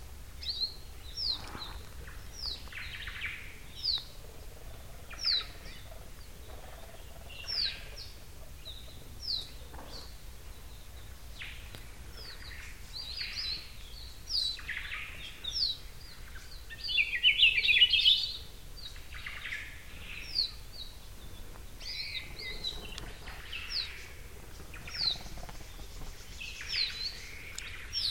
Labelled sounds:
Hawaii Akepa (Loxops coccineus)